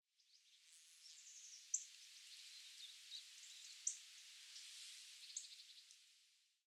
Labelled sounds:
Little Bunting (Emberiza pusilla)
- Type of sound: call, flight call
- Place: Burgh-Haamstede, Schouwen-Duiveland, Zeeland, Netherlands
- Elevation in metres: 20
- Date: 2023-09-16 08:38